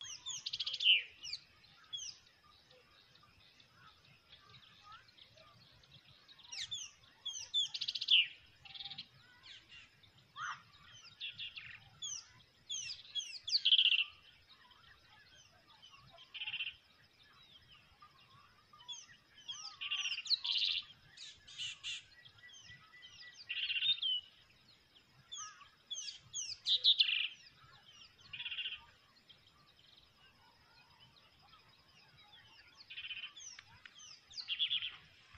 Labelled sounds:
Rattling Cisticola (Cisticola chiniana)
- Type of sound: call
- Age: adult
- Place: Mandegee farm, oloitoktok, Kenya
- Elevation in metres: 1500
- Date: 2020-12-13 17:24
- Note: several responding to each other